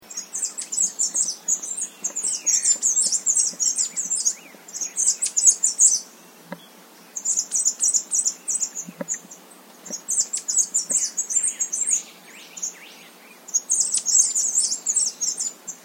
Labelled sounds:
Blue-capped Tanager (Sporathraupis cyanocephala)
- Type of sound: call, song
- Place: Siberia, Santa Cruz 2300 -, Bolivia
- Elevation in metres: 2700
- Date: 1996-10-17